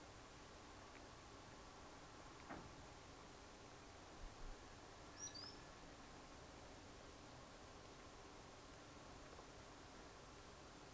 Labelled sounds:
Common Sandpiper (Actitis hypoleucos)
- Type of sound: nocturnal flight call
- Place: Minnertsga, Waadhoeke, Friesland, Netherlands
- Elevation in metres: 0
- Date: 2022-07-11 03:00